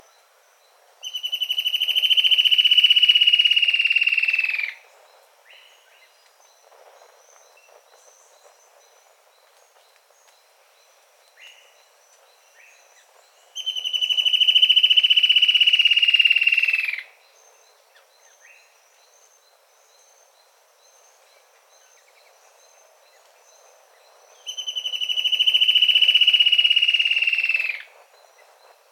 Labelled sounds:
White-browed Antbird (Myrmoborus leucophrys)
- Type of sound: song
- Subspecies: angustirostris
- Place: road to the Rio Cuyuni east of Tumeremo, Bolivar, Venezuela
- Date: 2006-12-30 06:00